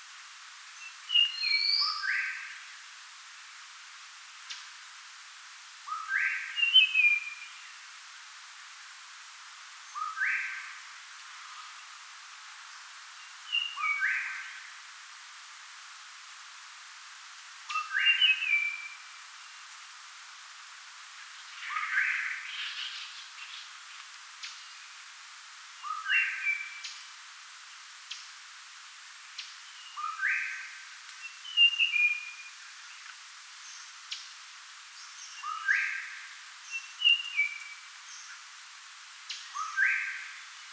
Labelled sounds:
Fülleborn's Boubou (Laniarius fuelleborni)
- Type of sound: call